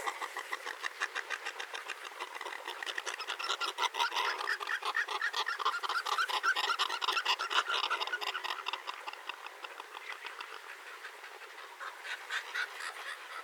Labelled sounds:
Antarctic Petrel (Thalassoica antarctica)